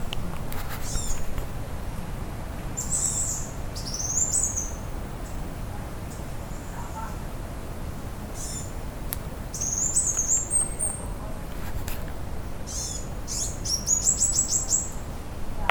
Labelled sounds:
Magnificent Sunbird (Aethopyga magnifica)
- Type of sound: song
- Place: Sibaliw Research Station Panay, Philippines
- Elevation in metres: 800
- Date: 2017-03-18 03:30